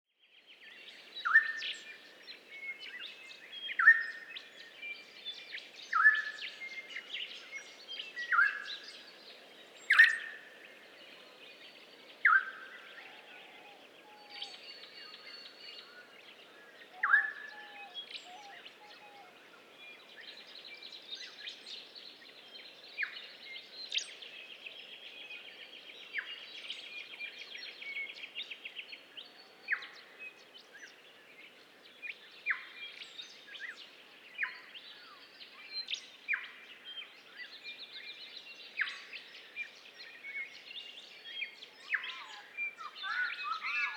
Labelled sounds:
Little Friarbird (Philemon citreogularis)
- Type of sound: call
- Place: Murrawombie, Bogan Shire Council, New South Wales, Australia
- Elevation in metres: 160
- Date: 2020-09-01 07:30